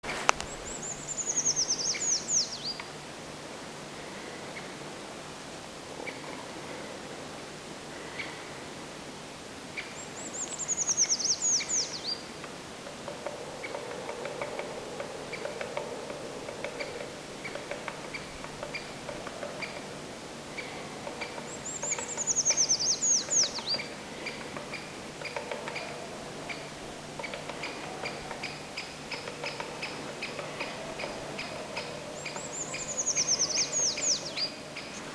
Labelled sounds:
Eurasian Treecreeper (Certhia familiaris)
- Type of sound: call, song
- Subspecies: familiaris
- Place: Zvenigovskiy rayon, Respublika Mariy El, Russian Federation
- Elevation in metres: 80
- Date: 2015-03-14 08:00